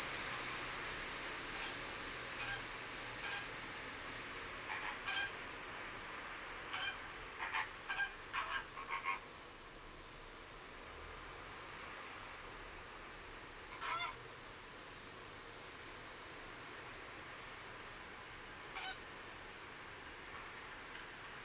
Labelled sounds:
Greater Flamingo (Phoenicopterus roseus)
- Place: Maresme (near El Masnou), Barcelona, Catalunya, Spain
- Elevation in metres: 40
- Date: 2022-02-11 03:45
- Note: AMb filtre passaalt d'Audacity. Gravació no retallada